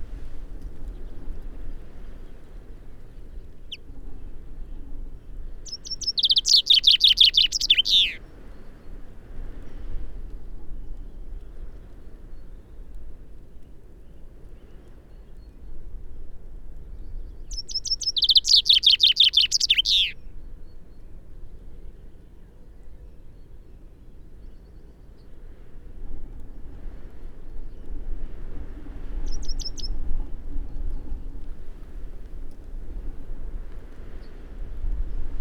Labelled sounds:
Common Chaffinch (Fringilla coelebs)